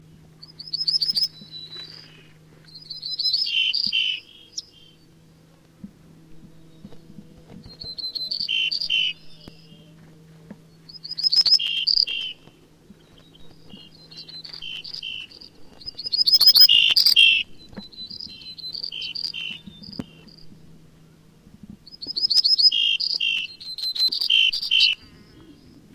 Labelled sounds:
Grey-necked Bunting (Emberiza buchanani)
- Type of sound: song
- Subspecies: neobscura
- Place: Enbekshikazakh District, Almaty Province, Kazakhstan
- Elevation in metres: 850
- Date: 2005-06-09 14:30